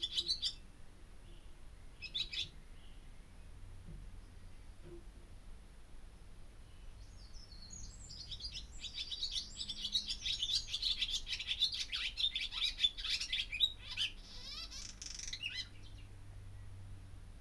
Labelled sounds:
Barn Swallow (Hirundo rustica)